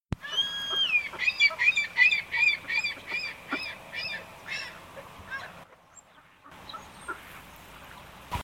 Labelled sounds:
Common Gull (Larus canus)
- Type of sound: call
- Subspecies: canus
- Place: North Norfolk District, Norfolk, England, United Kingdom
- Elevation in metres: 0
- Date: 2017-01-24 09:30